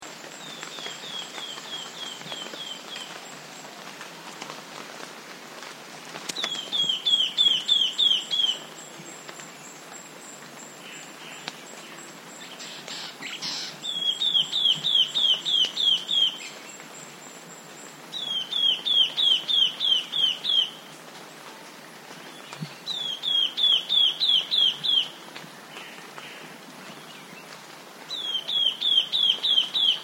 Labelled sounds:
Yungas Antwren (Myrmotherula grisea)
- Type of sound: call, song
- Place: Old rd Cochabamba - V. Tunari, Camp 4; Carrasco NP, Cochabamba, Bolivia
- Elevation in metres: 1000
- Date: 1996-08-27 8:40
- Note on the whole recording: score for song